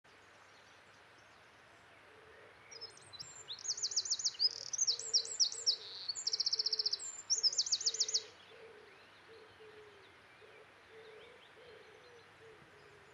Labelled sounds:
Eurasian Wren (Troglodytes troglodytes)
- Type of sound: song
- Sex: male
- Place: río jándula, sierra de andújar, jaén, andalucía, Spain
- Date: 2017-03-17